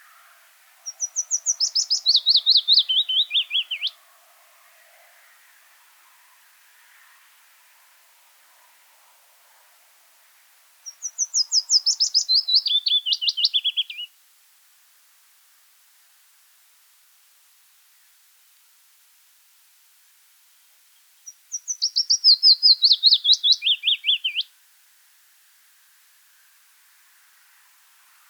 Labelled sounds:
Willow Warbler (Phylloscopus trochilus)
- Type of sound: song